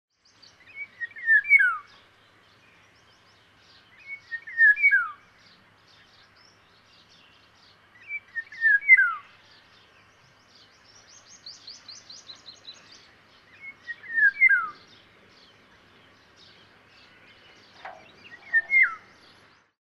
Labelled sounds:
Indian Golden Oriole (Oriolus kundoo)
- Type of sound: song
- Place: Mohan area, Corbett NP buffer zone, Uttarakhand, India
- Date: 2019-04-10 12:00